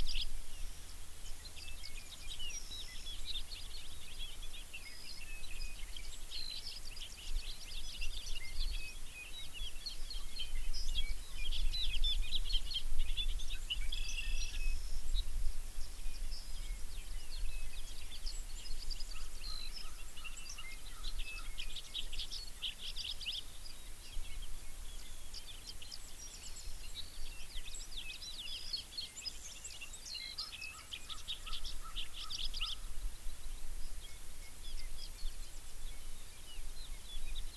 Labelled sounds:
Bobolink (Dolichonyx oryzivorus)
- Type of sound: song